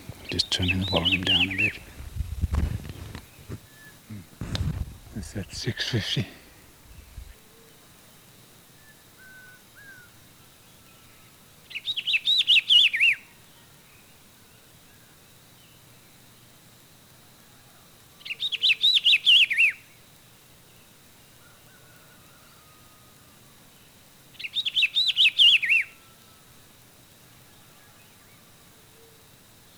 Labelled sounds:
Rufous-browed Peppershrike (Cyclarhis gujanensis)
- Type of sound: song